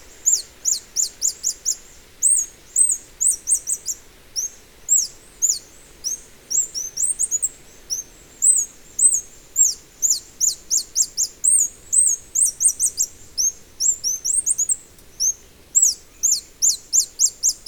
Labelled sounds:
Reddish Hermit (Phaethornis ruber)
- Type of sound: song